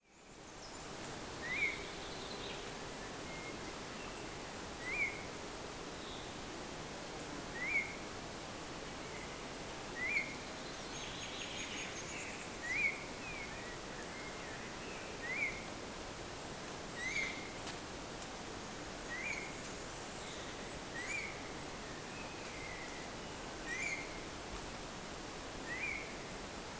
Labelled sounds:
Azores Bullfinch (Pyrrhula murina)
- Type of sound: call
- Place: Azores, Portugal
- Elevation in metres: 600
- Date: 2015-07-05 14:00